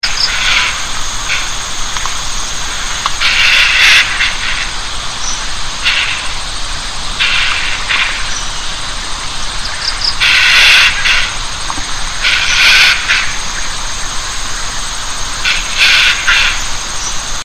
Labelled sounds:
Black Hornbill (Anthracoceros malayanus)
- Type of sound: call
- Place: Pinang Jatus, Gunung Lumut Protection Forest, East Kalimantan, Borneo, Indonesia
- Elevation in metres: 75
- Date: 2005-01-22
- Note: Along road from Pinang Jatus to Belimbing